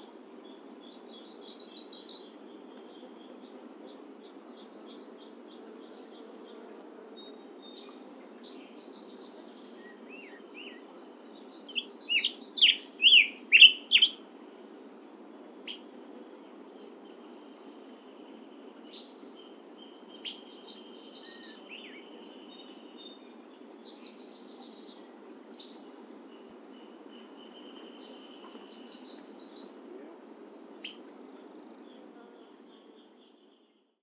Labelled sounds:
Black-headed Grosbeak (Pheucticus melanocephalus)